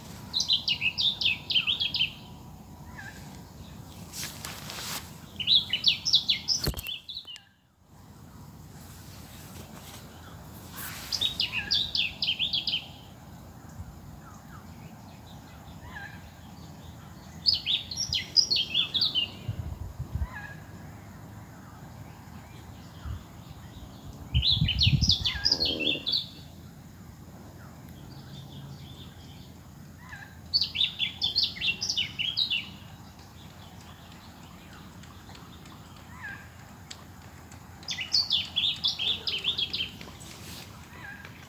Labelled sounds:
Lemon-bellied Flyrobin (Microeca flavigaster)
- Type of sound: dawn song